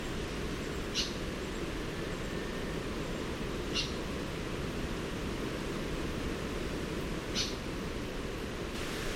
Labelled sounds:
Black-chinned Monarch (Symposiachrus boanensis)
- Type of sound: call
- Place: Huamual Belakang, Kabupaten Seram Bagian Barat, Maluku, Indonesia
- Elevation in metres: 50
- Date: 2017-08-25 13:30